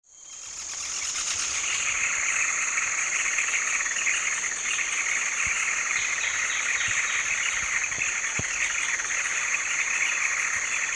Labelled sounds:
White-headed Wood Hoopoe (Phoeniculus bollei)
- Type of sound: song
- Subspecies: jacksoni
- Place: Kakamega National Park, Kakamega, Kenya
- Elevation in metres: 1600
- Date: 2020-03-01 08:00